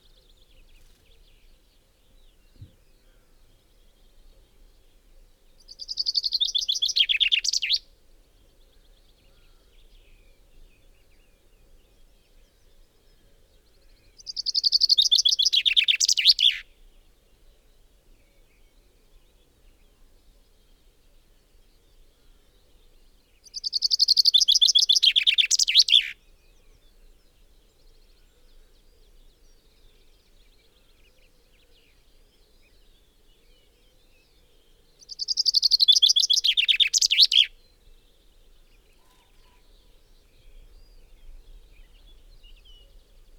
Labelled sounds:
Common Chaffinch (Fringilla coelebs)
- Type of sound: song